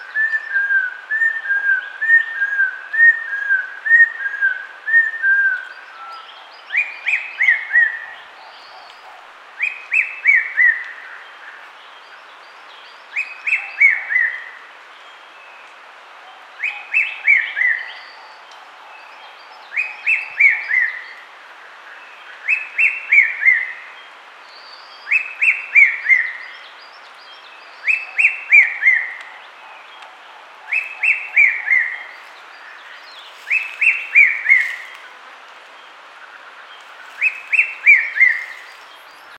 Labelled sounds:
Barred Long-tailed Cuckoo (Cercococcyx montanus)
- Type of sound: song